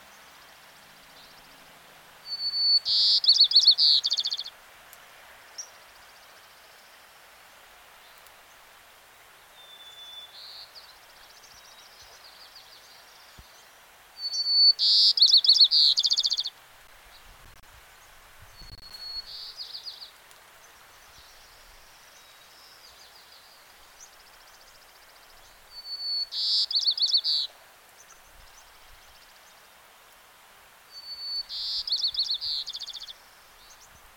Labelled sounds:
White-crowned Sparrow (Zonotrichia leucophrys)
- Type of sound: song
- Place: Port Hadlock-Irondale, Jefferson County, Washington, United States
- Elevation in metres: 0
- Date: 2020-06-28 12:51